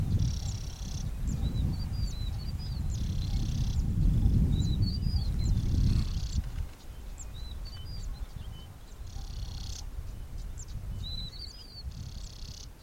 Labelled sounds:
Winding Cisticola (Cisticola marginatus)
- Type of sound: song
- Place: Nairobi, Nairobi, Kenya
- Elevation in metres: 1600
- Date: 2015-05-31 15:00
- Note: Heard and seen >30 times over 5 hours in Nairobi National Park -more common that Pectoral-Patch and Wing-Snapping Cisticola, with only Winding Cisticola more common